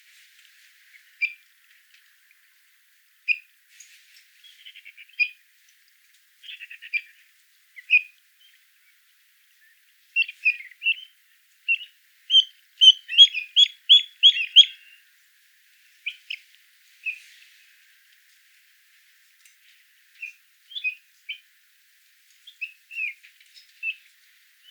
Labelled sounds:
Pied Avocet (Recurvirostra avosetta)
- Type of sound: call
- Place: Orbetello lagoon, Orbetello, Italy
- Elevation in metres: 0
- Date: 2012-02-12 11:30